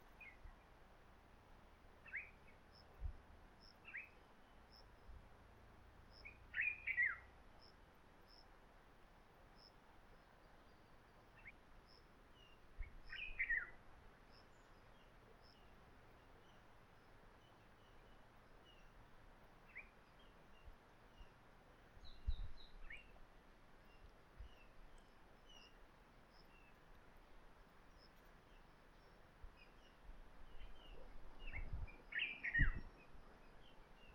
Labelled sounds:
Dark-capped Bulbul (Pycnonotus tricolor)
- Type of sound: song
- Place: Kawamwaki Farm Forest, Tigoni, Kiambu County, Kenya
- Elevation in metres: 2000
- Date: 2018-01-13 16:30